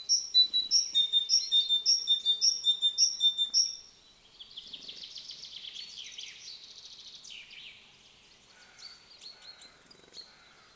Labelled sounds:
Great Tit (Parus major)
- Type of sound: song